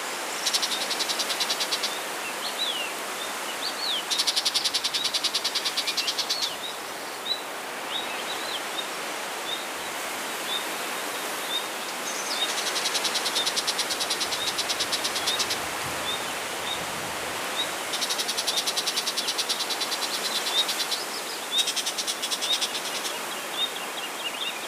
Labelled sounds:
Woodchat Shrike (Lanius senator)
- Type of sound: alarm call
- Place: Tierra de Barros (near Hornachos), Badajoz, Extremadura, Spain
- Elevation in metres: 500
- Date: 2020-06-04 09:30